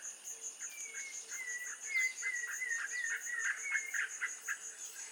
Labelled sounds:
Kemp's Longbill (Macrosphenus kempi)
- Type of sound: song
- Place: Abrafo Forest, Ghana
- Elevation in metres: 170
- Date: 2023-01-01 07:00